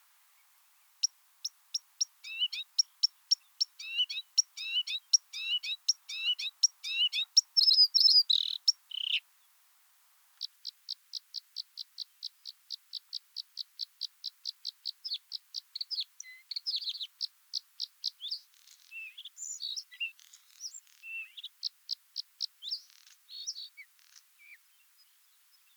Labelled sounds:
Bluethroat (Luscinia svecica)
- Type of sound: song
- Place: Toolik Field Station, North Slope, Alaska, United States
- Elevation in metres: 750
- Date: 2020-05-31 07:30